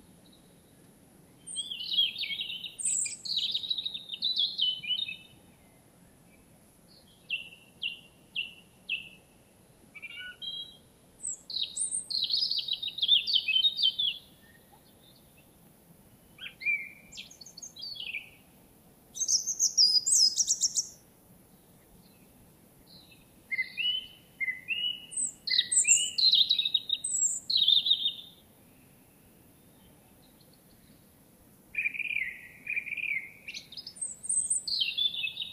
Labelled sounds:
European Robin (Erithacus rubecula)
- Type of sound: song